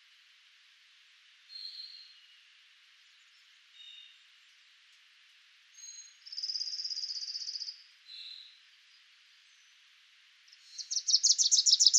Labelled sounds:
Wilson's Warbler (Cardellina pusilla)
- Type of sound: song